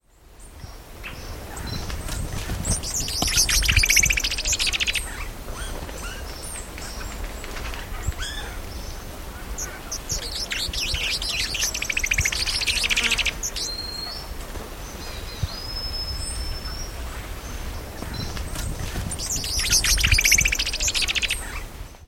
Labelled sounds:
Tepui Brushfinch (Atlapetes personatus)
- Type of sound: song
- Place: La Escalera, Bolívar, Venezuela
- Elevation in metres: 1400
- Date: 2015-02-12 00:00